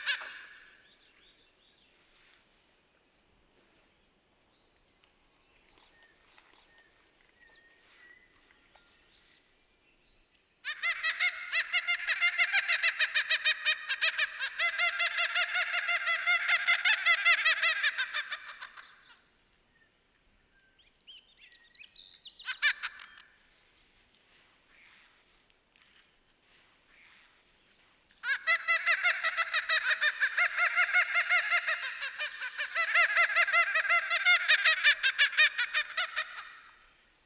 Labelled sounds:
Maroon-fronted Parrot (Rhynchopsitta terrisi)
- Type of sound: call